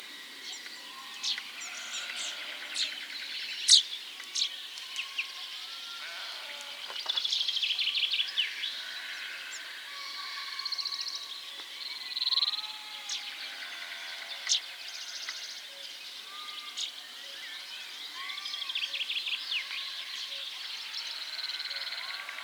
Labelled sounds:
Common Chaffinch (Fringilla coelebs)
- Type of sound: begging call
- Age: juvenile
- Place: Forêt Domaniale des Trois Pignons (near Arbonne-la-Forêt), Seine-et-Marne, Île-de-France, France
- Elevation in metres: 70
- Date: 2019-05-19 07:00